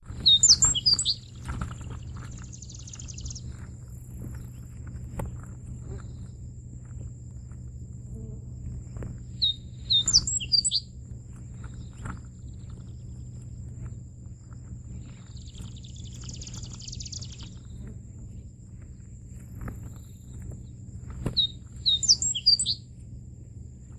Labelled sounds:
Japanese Reed Bunting (Emberiza yessoensis)
- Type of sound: song
- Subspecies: yessoensis
- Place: Sasagawa Station (near Tonosho), Chiba Prefecture, Japan
- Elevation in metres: 0
- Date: 2014-08-24 11:00